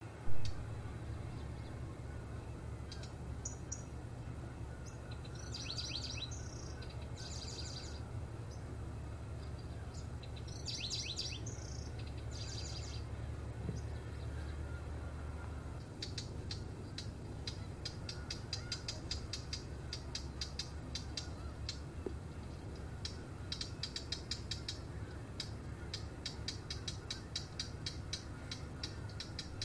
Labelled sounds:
Styan's Grasshopper Warbler (Helopsaltes pleskei)
- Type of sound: alarm call, song
- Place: Qingdao, Shandong, China
- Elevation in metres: 0
- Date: 2018-07-05 12:45